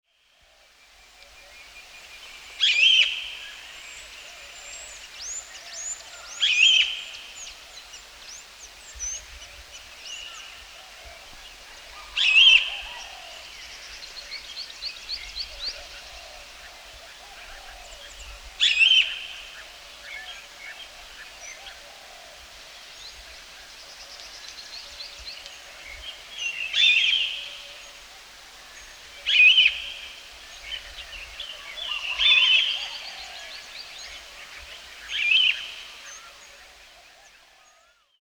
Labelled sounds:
Large Cuckooshrike (Coracina macei)
- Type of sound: song
- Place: Tmat Boey, Preah Vihear Province, Cambodia
- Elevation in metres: 100